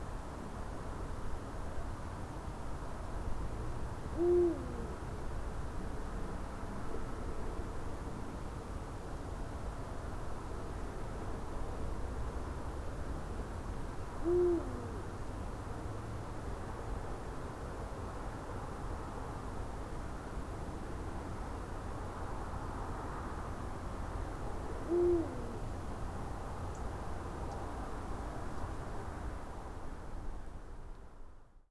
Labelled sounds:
Eurasian Eagle-Owl (Bubo bubo)
- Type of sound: song